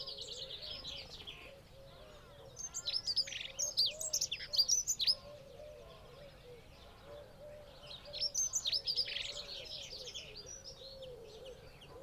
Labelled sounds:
Dunnock (Prunella modularis)
- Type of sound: song
- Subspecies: occidentalis
- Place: Ryedale District, (near Helperthorpe), North Yorkshire, England, United Kingdom
- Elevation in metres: 80
- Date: 2020-03-02 06:41